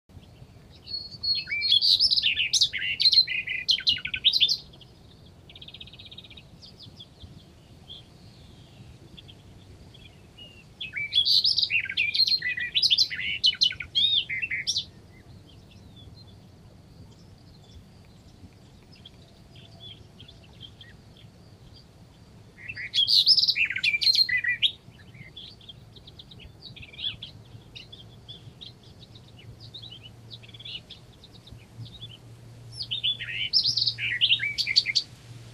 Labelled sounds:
Barred Warbler (Curruca nisoria)
- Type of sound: song
- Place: Dahme-Spreewald (near Heidesee), Brandenburg, Germany
- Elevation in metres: 40
- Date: 2018-05-17 08:36